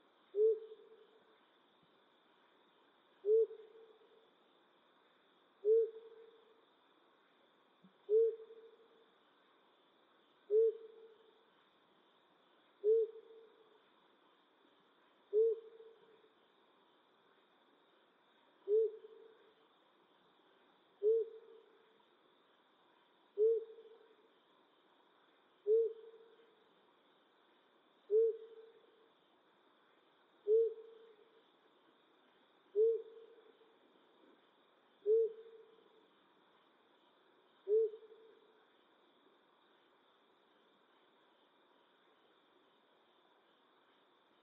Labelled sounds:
Flammulated Owl (Psiloscops flammeolus)
- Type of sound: song